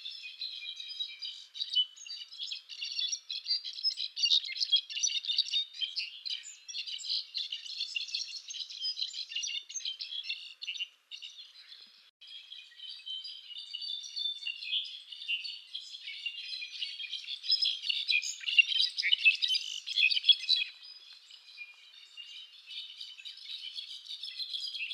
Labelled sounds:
Brown-backed Solitaire (Myadestes occidentalis)
- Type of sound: song